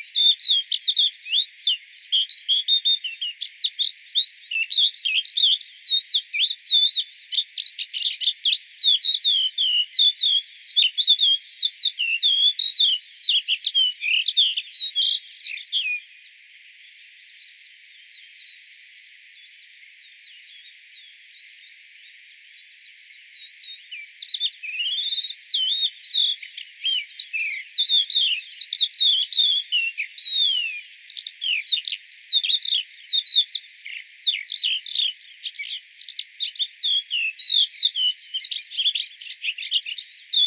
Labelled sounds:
Crested Lark (Galerida cristata)
- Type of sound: song